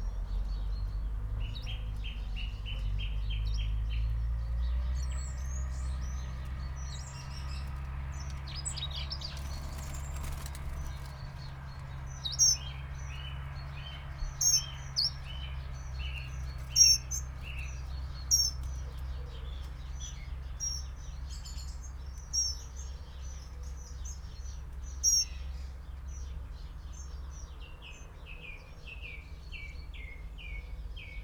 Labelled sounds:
Dunnock (Prunella modularis)